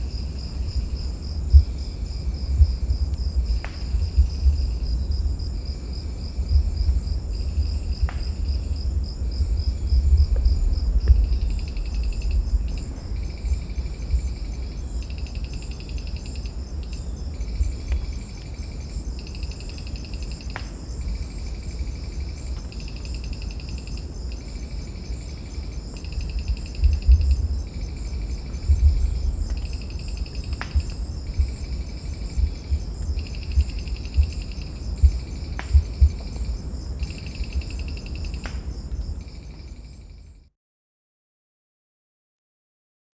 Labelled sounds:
Red-billed Ground Cuckoo (Neomorphus pucheranii)
- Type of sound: bill clapping